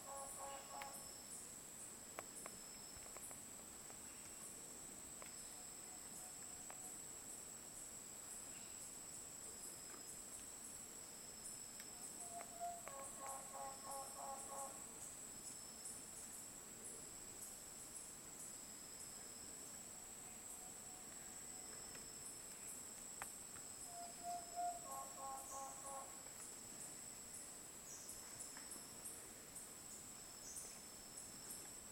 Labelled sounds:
Thrush-like Antpitta (Myrmothera campanisona)
- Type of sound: song